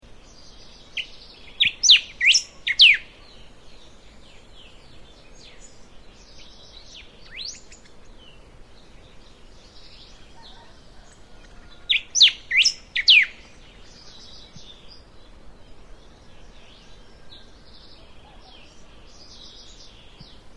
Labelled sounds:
Golden-billed Saltator (Saltator aurantiirostris)
- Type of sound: call, song
- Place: Titi Amaya, near Inquisivi, La Paz, Bolivia
- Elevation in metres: 3250
- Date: 1993-11-19 6:00
- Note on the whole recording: Also another bird